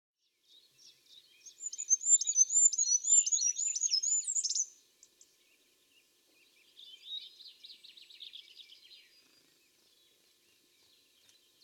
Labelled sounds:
Goldcrest (Regulus regulus)
- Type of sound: song
- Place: Le Dévoluy, Hautes-Alpes, Provence-Alpes-Côte d'Azur, France
- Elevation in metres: 1000
- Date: 2011-05-17